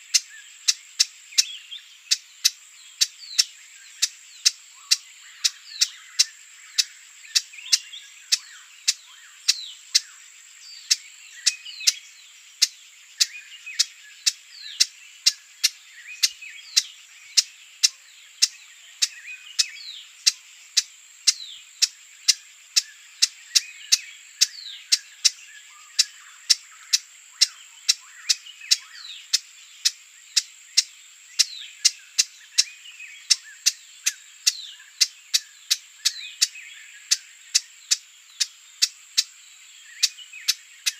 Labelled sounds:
Lanceolated Warbler (Locustella lanceolata)
- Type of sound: call